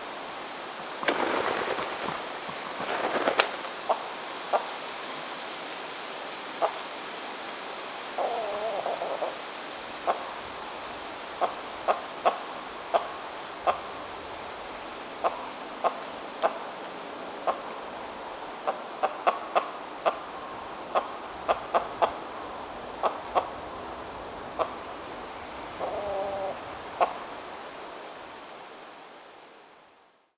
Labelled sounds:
Western Capercaillie (Tetrao urogallus)
- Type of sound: alarm call